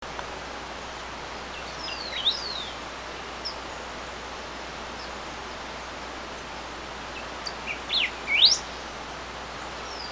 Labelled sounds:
Golden-billed Saltator (Saltator aurantiirostris)
- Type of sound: song
- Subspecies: albociliaris
- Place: Lamay, Peru
- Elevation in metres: 3060
- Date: 2010-01-15 08:30